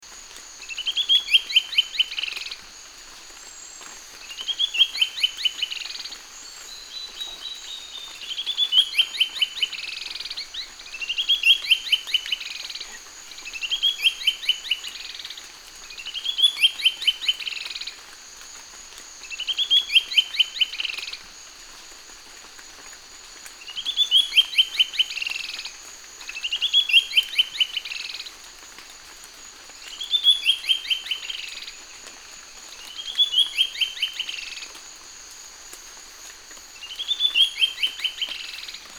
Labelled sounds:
Black-tailed Leaftosser (Sclerurus caudacutus)
- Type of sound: song
- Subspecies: brunneus
- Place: Yasuní Research Station, Parque Nacional Yasuní, Orellana, Ecuador
- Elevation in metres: 250
- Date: 2011-01-10 06:30